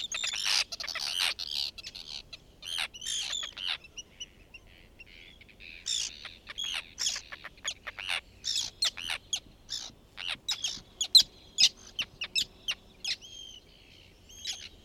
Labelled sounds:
Arctic Tern (Sterna paradisaea)